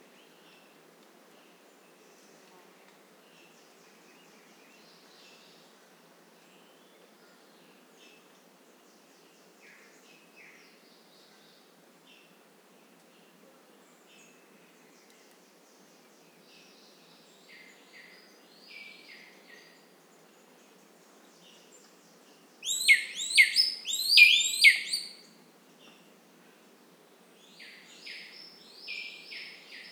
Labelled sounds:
Cinnamon-vented Piha (Lipaugus lanioides)
- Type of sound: song